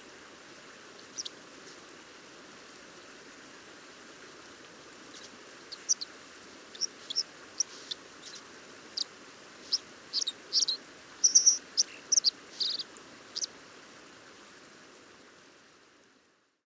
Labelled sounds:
White-throated Dipper (Cinclus cinclus)
- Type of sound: song